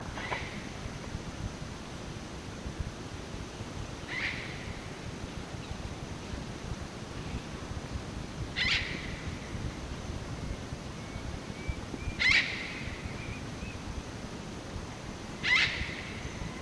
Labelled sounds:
Eclectus Parrot (Eclectus roratus)
- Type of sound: call
- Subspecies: vosmaeri
- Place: Bacan Island, Indonesia
- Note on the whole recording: Previously published on AVoCet as AV5084. Certainty: 100%. ID determined by: not specifically indicated; recordist normally sees birds recorded and indicates if any question. GPS: centroid; Googl Earth; PCR. Recorded November 1991